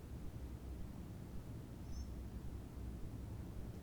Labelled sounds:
Spotted Flycatcher (Muscicapa striata)
- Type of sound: Nocturnal flight call, flight call
- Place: Tarnos, Landes, Nouvelle-Aquitaine, France
- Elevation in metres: 40
- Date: 2019-05-01 02:15